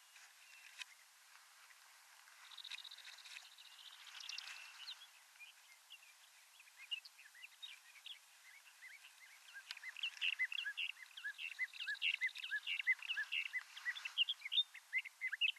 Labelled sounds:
Sage Thrasher (Oreoscoptes montanus)
- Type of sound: song